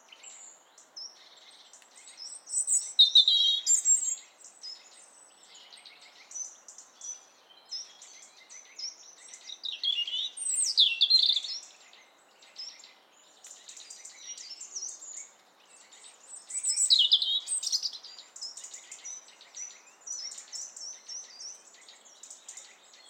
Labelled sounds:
European Robin (Erithacus rubecula)
- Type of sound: song